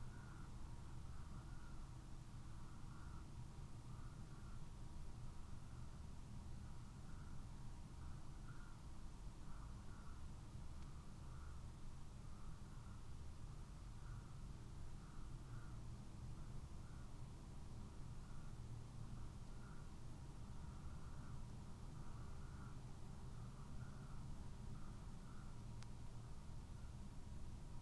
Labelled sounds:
Tawny Owl (Strix aluco)
- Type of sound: call